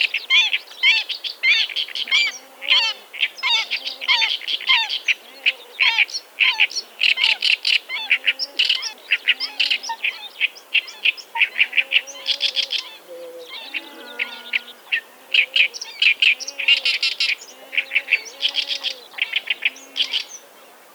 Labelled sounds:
Oriental Reed Warbler (Acrocephalus orientalis)
- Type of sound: song